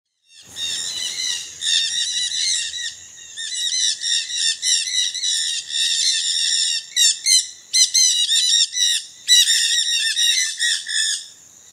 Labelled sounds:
Golden-capped Parakeet (Aratinga auricapillus)
- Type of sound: song
- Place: Patrocínio, Minas Gerais State, Brazil
- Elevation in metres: 950
- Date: 2012-10-20 13:15
- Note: Birds flying